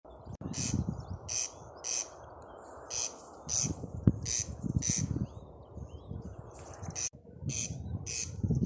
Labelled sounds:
Corn Crake (Crex crex)
- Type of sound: song
- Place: Miercurea Ciuc, Municipiul Miercurea Ciuc, Județul Harghita, Romania
- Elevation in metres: 650
- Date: 2021-05-24 07:19